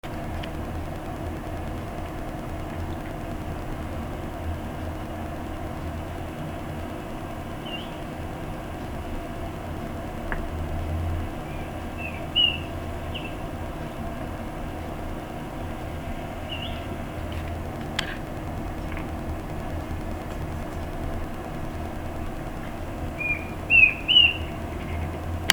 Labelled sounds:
Cundinamarca Antpitta (Grallaria kaestneri)
- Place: farallones de Medina, cundinamarca, Colombia
- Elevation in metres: 1800